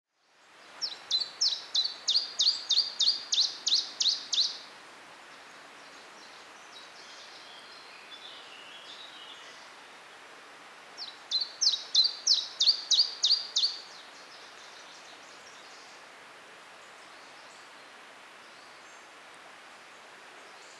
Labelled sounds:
Common Chiffchaff (Phylloscopus collybita)
- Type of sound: song
- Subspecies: menzbieri
- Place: Makarud, Mazandaran Province, Iran
- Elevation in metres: 1400
- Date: 2022-04-20 09:00